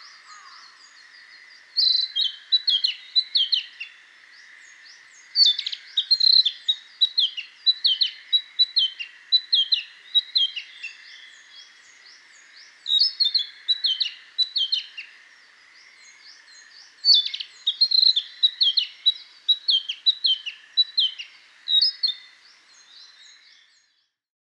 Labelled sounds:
Blue-and-white Flycatcher (Cyanoptila cyanomelana)
- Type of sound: song